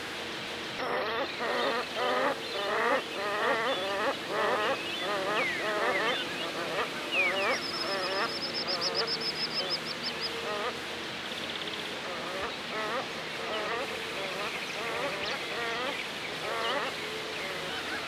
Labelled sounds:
Orinoco Goose (Neochen jubata)
- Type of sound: flight call
- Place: Rio Araguaia, Parque Estadual do Cantão, Pium, Tocantins, Brazil
- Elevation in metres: 160
- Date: 1999-09-20 7:45
- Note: DCB 278-10